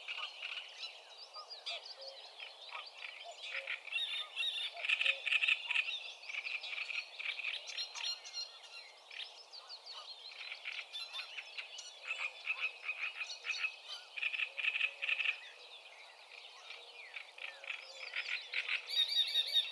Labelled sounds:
Great Reed Warbler (Acrocephalus arundinaceus)
- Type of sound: song